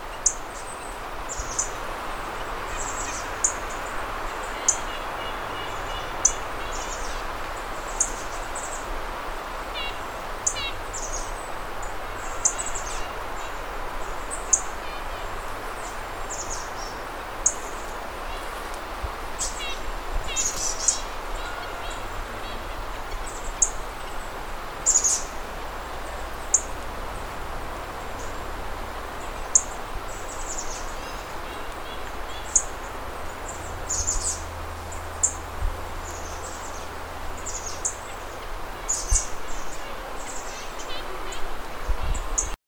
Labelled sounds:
Orange-crowned Warbler (Leiothlypis celata)
- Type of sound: call